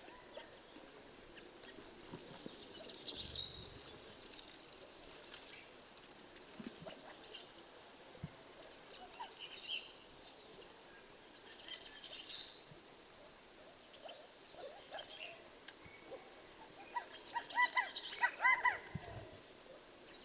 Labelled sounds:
California Quail (Callipepla californica)